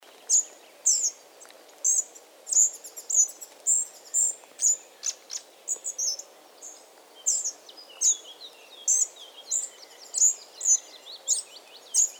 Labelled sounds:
Spotted Flycatcher (Muscicapa striata)
- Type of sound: song
- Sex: male
- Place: Kõera, Pärnu maakond, Estonia
- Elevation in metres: 10
- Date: 2018-05-09 07:30
- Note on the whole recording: 3 males